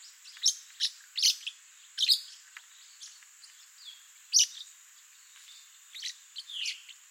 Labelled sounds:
Spectacled Parrotlet (Forpus conspicillatus)
- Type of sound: call
- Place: Km 3 via Bolombolo - Concordia, Cauca Valley, Antioquia, Colombia
- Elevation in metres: 650
- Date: 2017-01-07 09:00